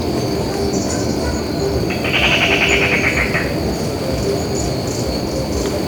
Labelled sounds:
Hispaniolan Lizard Cuckoo (Coccyzus longirostris)
- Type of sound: call
- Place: Los Limones, Dominican Republic
- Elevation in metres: 280
- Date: 2014-09-30 17:00
- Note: Code: DOMINIC_1901